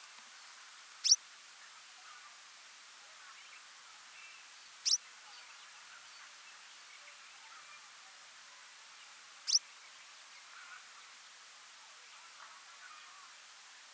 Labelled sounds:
Malindi Pipit (Anthus melindae)
- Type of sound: call